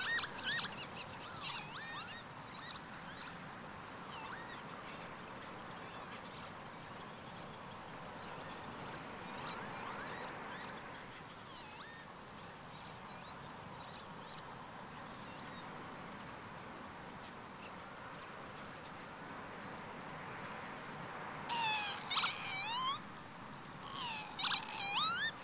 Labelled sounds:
Northern Lapwing (Vanellus vanellus)
- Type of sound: nocturnal flight call